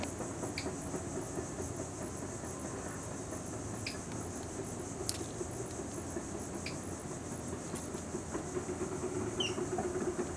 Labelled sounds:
Pearly-vented Tody-Tyrant (Hemitriccus margaritaceiventer)
- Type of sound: call
- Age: adult
- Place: Melgar, Melgar, Tolima, Colombia
- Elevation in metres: 360
- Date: 2022-10-05 10:00